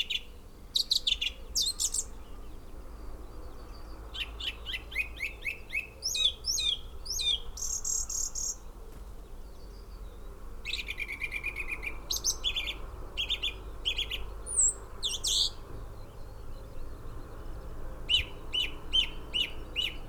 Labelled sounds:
Song Thrush (Turdus philomelos)
- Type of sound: song